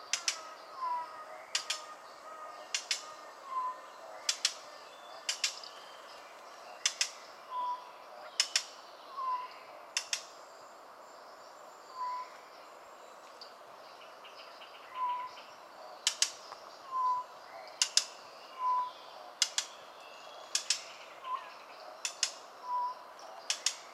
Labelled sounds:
Black-fronted Bushshrike (Chlorophoneus nigrifrons)
- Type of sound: song